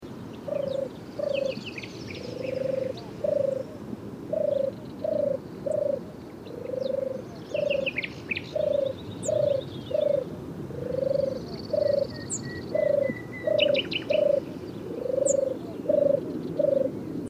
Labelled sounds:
European Turtle Dove (Streptopelia turtur)
- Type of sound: song
- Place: L'Anoia (near Òdena), Barcelona, Catalunya, Spain
- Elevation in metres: 420
- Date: 2016-05-31 09:44